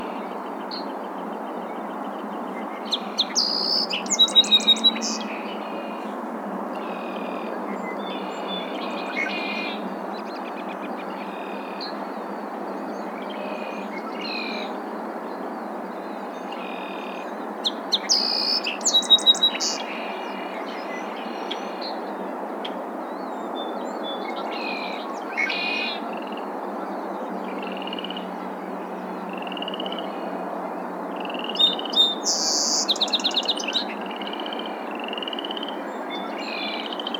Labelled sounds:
Song Sparrow (Melospiza melodia)
- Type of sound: song
- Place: Sawhill Ponds, Boulder County, Colorado, United States
- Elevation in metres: 1600
- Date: 2013-04-05 09:22
- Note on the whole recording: Noise below 100 Hz filtered for clarity. Natural song (multiple types) from bird perched amid shrubs at edge of a pond